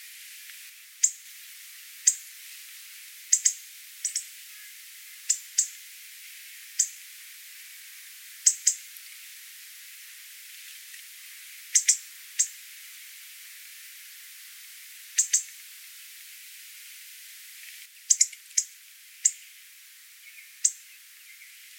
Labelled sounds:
Hawfinch (Coccothraustes coccothraustes)
- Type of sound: call
- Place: Momas, Pyrénées-Atlantiques, Aquitaine, France
- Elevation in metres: 150
- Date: 2015-01-03 10:30